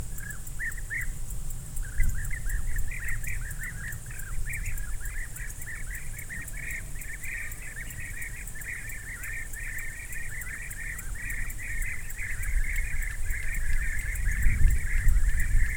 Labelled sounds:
European Bee-eater (Merops apiaster)
- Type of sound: call, flight call
- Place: Atessa, Province of Chieti, Abruzzo, Italy
- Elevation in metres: 150
- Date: 2023-08-14 18:00
- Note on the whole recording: Flock flying and feeding on electrical cable